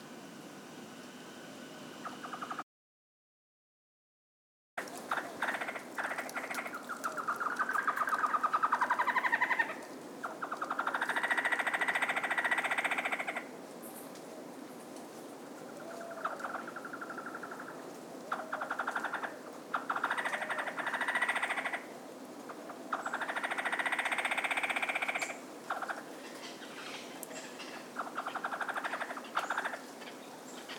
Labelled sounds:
Black-headed Trogon (Trogon melanocephalus)
- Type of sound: call